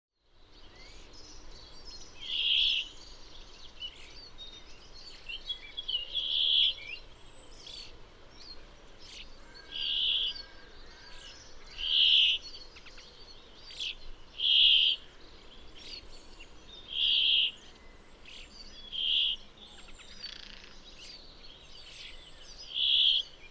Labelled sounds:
Brambling (Fringilla montifringilla)
- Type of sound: song
- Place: Hoge Venen, Liége, Belgium
- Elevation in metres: 500
- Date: 2021-04-20 07:15